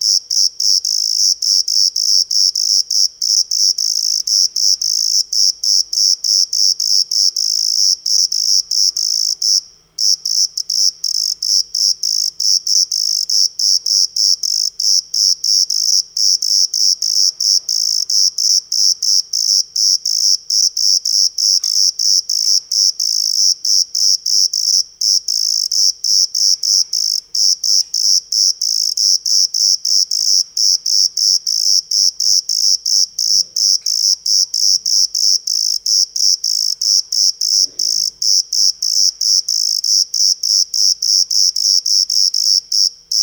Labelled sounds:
Eumodicogryllus bordigalensis
- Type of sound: calling song